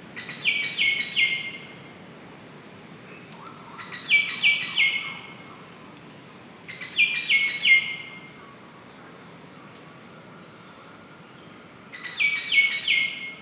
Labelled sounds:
Spangled Drongo (Dicrurus bracteatus)
- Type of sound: call